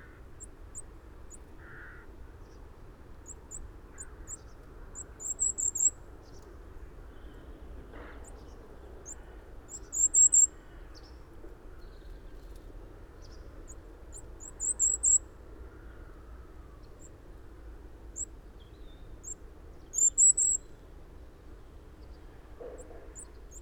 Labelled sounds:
Goldcrest (Regulus regulus)
- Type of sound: call